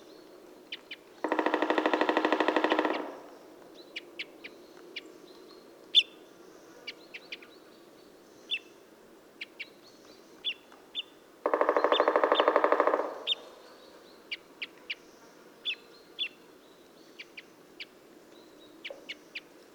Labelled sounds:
Parrot Crossbill (Loxia pytyopsittacus)
- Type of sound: call